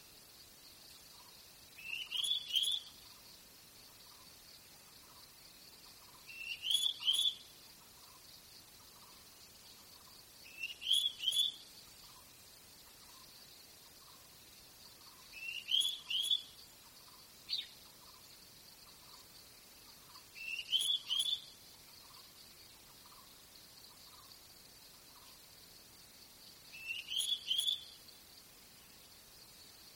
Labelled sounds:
Spot-necked Babbler (Stachyris strialata)